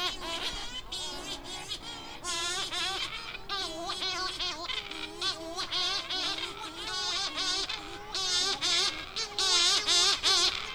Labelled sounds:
Cory's Shearwater (Calonectris borealis)